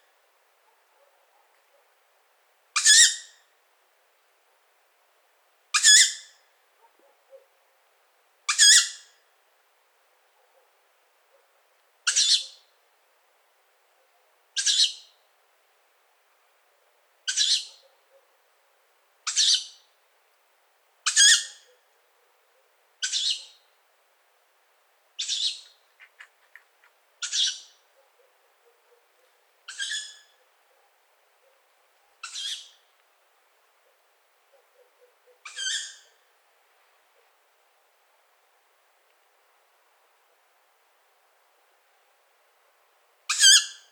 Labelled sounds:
Tawny Owl (Strix aluco)
- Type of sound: begging call